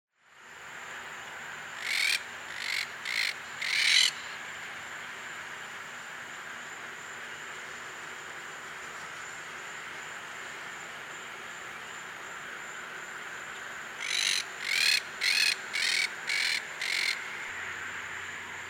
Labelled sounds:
Monk Parakeet (Myiopsitta monachus)
- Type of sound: call
- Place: Wakodahatchee Wetlands, Palm Beach County, Florida, United States
- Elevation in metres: 10
- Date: 2014-07-11 07:52
- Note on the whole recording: parts of recording with heavy traffic passing by edited out, I tried to keep the natural intervals a few birds visible high on power pole in and around stick nest, one calling, by the entrance road to the wetlands